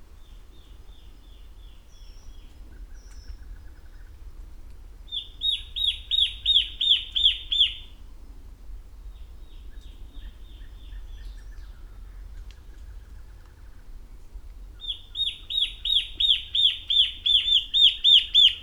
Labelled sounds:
Slender Antbird (Rhopornis ardesiacus)
- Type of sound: song